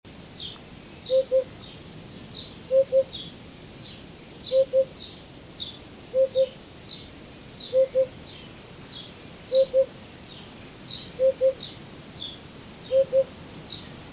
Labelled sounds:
Eurasian Hoopoe (Upupa epops)
- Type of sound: song
- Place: Tierra de Trujillo (near Madroñera), Cáceres, Extremadura, Spain
- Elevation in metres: 700
- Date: 2017-05-23 13:50